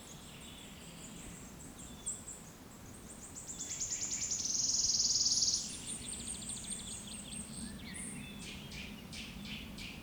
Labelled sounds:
Wood Warbler (Phylloscopus sibilatrix)
- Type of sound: song